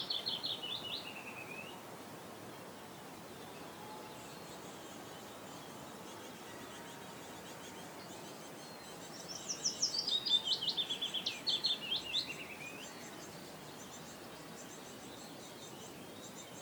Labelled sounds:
Willow Warbler (Phylloscopus trochilus)
- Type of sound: song